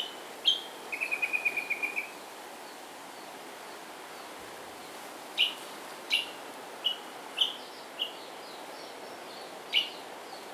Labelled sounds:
Grey-eared Honeyeater (Lichmera incana)
- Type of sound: song